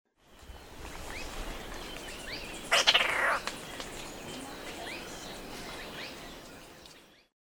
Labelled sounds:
Squirrel Cuckoo (Piaya cayana)
- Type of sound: call
- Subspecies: mesura
- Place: Napo: 'Cabañas San Isidro', 1-2 km SW Cosanga, Ecuador
- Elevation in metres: 2050